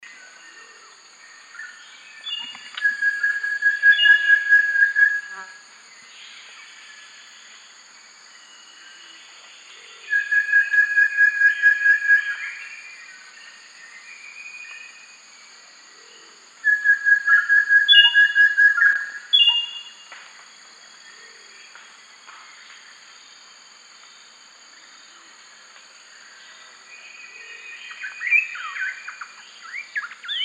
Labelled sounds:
Greater Racket-tailed Drongo (Dicrurus paradiseus)
- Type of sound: song
- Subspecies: platurus
- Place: Teupah Selatan, Kabupaten Simeulue, Aceh, Indonesia
- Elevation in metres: 60
- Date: 2019-08-31 07:31
- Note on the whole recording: [not sure about the first three phrases - possibly not the drongo]